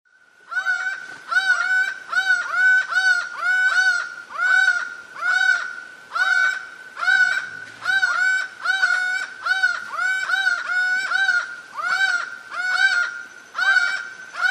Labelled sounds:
Laughing Falcon (Herpetotheres cachinnans)
- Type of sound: alarm call, duet, song
- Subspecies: fulvescens
- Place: Reserva Natural La Ceiba (Zapotillo - Loja) Cabeza de Toro, Ecuador
- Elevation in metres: 460
- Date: 2015-12-01 03:40